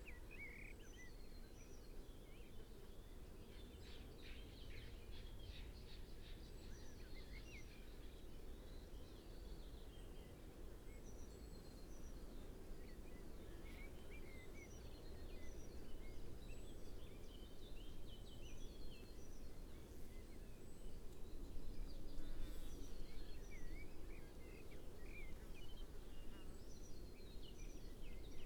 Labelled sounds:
Willow Warbler (Phylloscopus trochilus)